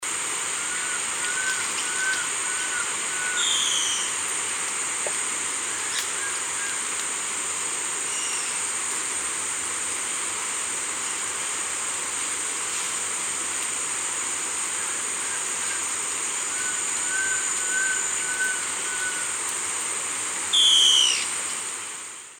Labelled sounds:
Black-spotted Bare-eye (Phlegopsis nigromaculata)
- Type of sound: call, song
- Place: Parque Nacional da Amazônia, Brazil
- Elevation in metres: 50
- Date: 2000-09-04 11:03